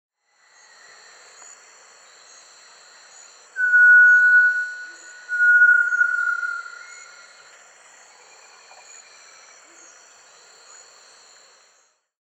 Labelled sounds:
Great Tinamou (Tinamus major)
- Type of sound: call
- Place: Mozeskreek area, W Suriname, Suriname
- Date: 2009-03-14